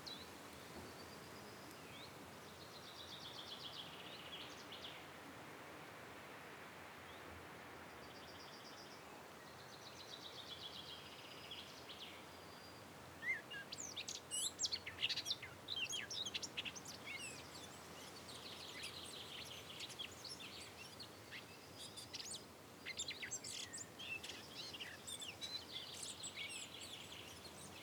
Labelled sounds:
Eurasian Blackcap (Sylvia atricapilla)